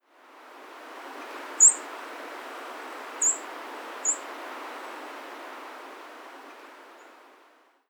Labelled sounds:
Chipping Sparrow (Spizella passerina)
- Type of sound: call
- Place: Rocky Mountains (near Tererro), San Miguel County, New Mexico, United States
- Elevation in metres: 2300
- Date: 2019-08-22 10:32
- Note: At Holy Ghost Campground. (Recorded with Marantz PMD 661, Sennheiser ME66 short shotgun microphone)